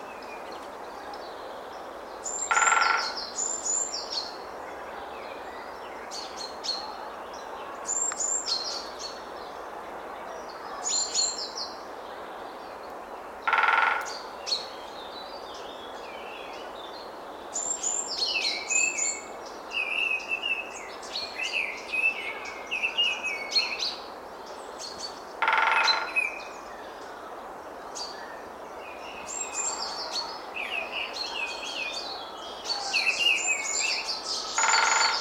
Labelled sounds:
Great Spotted Woodpecker (Dendrocopos major)
- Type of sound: drumming